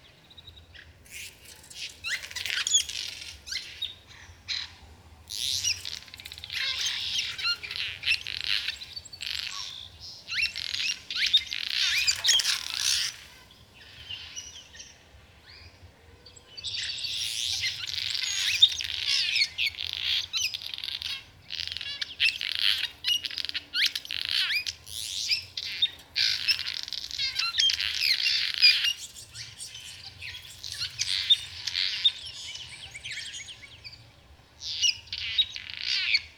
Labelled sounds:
American Cliff Swallow (Petrochelidon pyrrhonota)